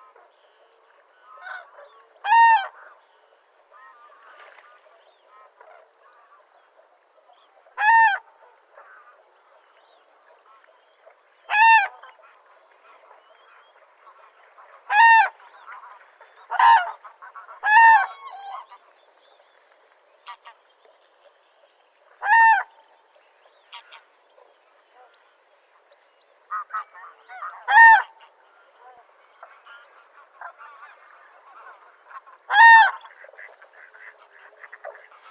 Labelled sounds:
Common Crane (Grus grus)
- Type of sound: call